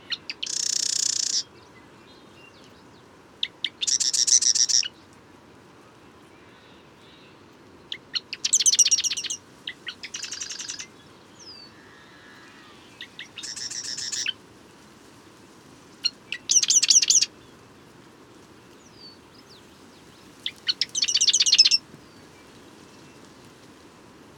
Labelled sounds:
Marsh Wren (Cistothorus palustris)
- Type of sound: song
- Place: Iona Beach Regional Park, British Columbia, Canada
- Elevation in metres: 10
- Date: 2019-05-24 08:00